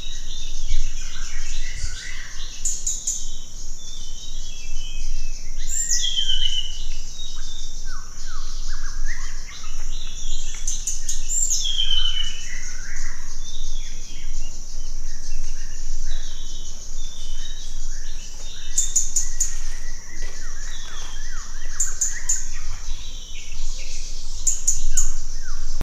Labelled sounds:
Blue-throated Blue Flycatcher (Cyornis rubeculoides)